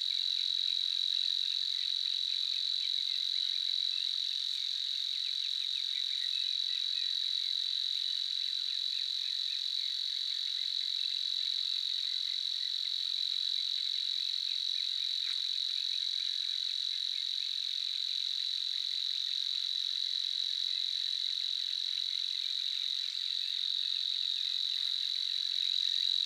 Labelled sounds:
Savi's Warbler (Locustella luscinioides)
- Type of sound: song